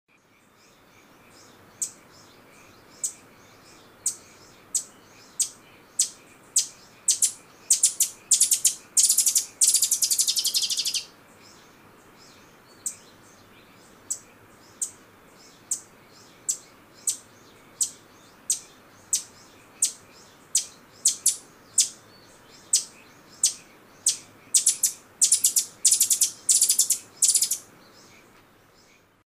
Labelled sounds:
Dusky Bush Tanager (Chlorospingus semifuscus)
- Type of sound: song
- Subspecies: semifuscus
- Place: Esmeraldas: Cayapachupa, Cordillera de Toisán, Cotacachi-Cayapas Ecological Reserve, Ecuador
- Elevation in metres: 2850